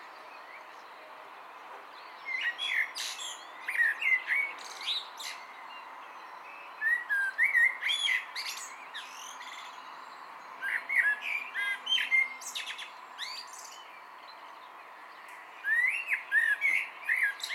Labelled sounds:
Common Blackbird (Turdus merula)
- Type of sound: song